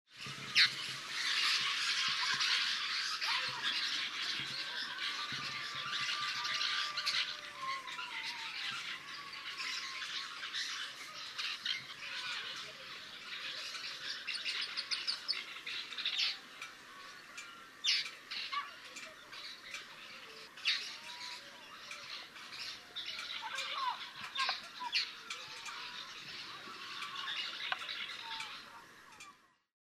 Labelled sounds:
South African Cliff Swallow (Petrochelidon spilodera)
- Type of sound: call
- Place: Ladysmith area, Kwazulu-Natal, South Africa
- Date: 2014-10-26 11:00